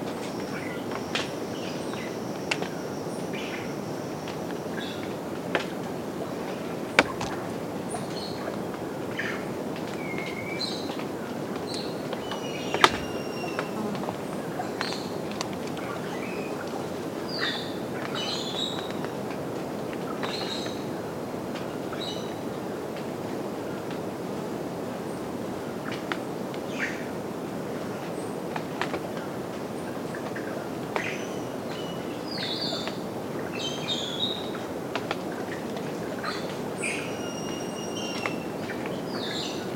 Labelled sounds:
Red-bellied Grackle (Hypopyrrhus pyrohypogaster)